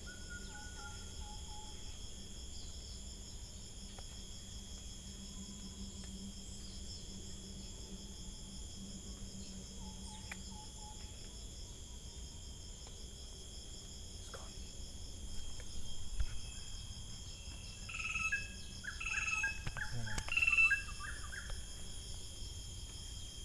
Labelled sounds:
Greater Racket-tailed Drongo (Dicrurus paradiseus)
- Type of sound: song